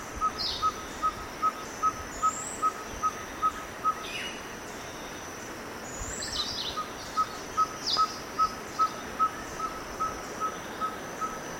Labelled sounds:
Ferruginous Pygmy Owl (Glaucidium brasilianum)
- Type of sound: song
- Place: Omega Lodge, El Naranjo, La Ceiba, Honduras
- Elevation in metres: 220
- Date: 2017-04-02 11:30